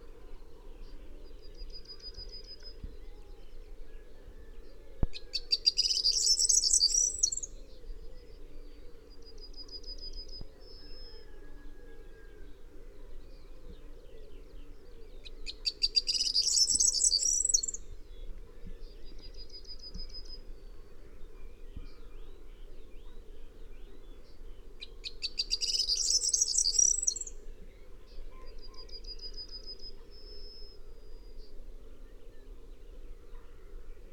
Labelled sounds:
Corn Bunting (Emberiza calandra)
- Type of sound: song